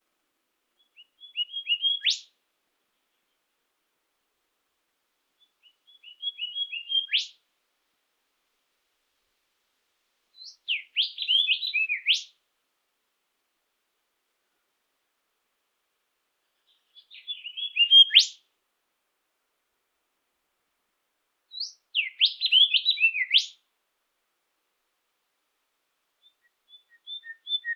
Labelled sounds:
Australian Golden Whistler (Pachycephala pectoralis)
- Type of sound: song
- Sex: male
- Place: Royal National Park, New South Wales, Australia
- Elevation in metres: 40
- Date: 2016-10-04 09:00
- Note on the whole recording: Male calling